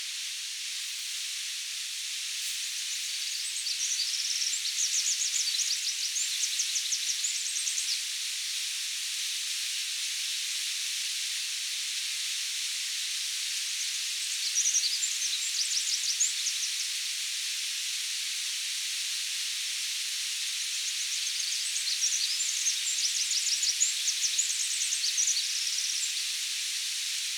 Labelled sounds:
Pacific Wren (Troglodytes pacificus)
- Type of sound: song
- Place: West Creek, Comanche Peak Wilderness, Larimer County, Colorado, United States
- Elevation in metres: 2400
- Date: 2018-06-23 10:20
- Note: Apparently a summering bird on a territory. Very rare in Colorado but has bred nearby in recent years. Habitat is mixed forest of mid-elevation Rocky Mountain foothills, with numerous downed trees, low shrubby understory, some moss, near bank of a small river in a deep, narrow valley. Stayed within a 30 foot radius in the 30 minutes of observation. It spent much of this time perched in the open about 6 feet above the ground in full song